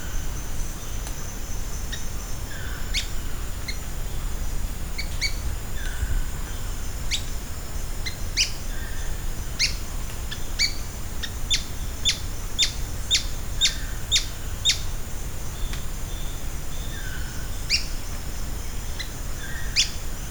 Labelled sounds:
Ochre-bellied Flycatcher (Mionectes oleagineus)
- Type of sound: song